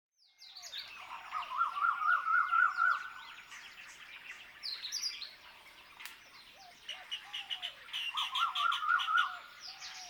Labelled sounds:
Asian Koel (Eudynamys scolopaceus)
- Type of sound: song
- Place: Yala National Park, Buttuwa, Southern Province., Sri Lanka
- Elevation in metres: 10
- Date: 2014-05-27 08:00